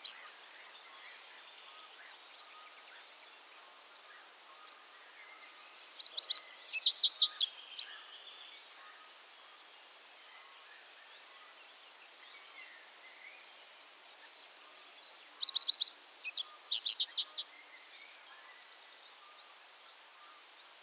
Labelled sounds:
Common Reed Bunting (Emberiza schoeniclus)
- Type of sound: song